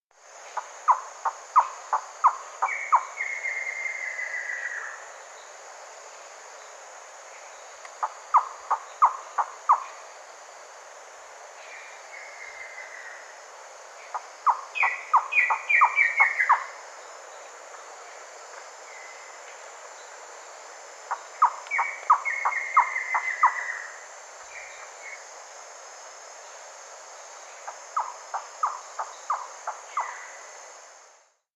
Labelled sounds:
Manu Antbird (Cercomacra manu)
- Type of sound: song
- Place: Pantiacolla Lodge, Madre de Dios, Peru
- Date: 2009-07-27 11:00
- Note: ID certainty 100%. (Archiv. tape 545 side A track 79 seq. A)